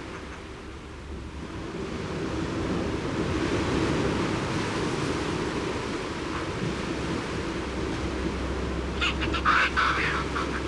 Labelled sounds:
Northern Fulmar (Fulmarus glacialis)
- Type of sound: call